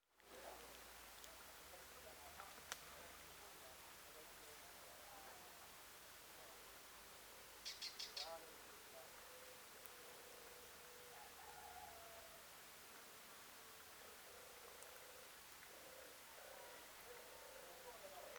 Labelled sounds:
Sardinian Warbler (Curruca melanocephala)
- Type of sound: subsong
- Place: Bordj Badji Mokhtar, Bordj Badji Mokhtar, Adrar Province, Algeria
- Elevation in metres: 400
- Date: 2021-12-28 10:36
- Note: It's sylvia